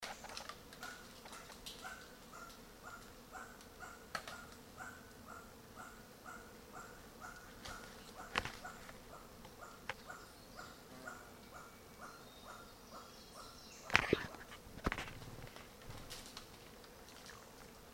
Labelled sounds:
Emerald Toucanet (Aulacorhynchus prasinus)
- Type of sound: call
- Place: Parque Nacional La Muralla, Olancho, Honduras
- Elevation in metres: 900
- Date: 2015-09-16 08:00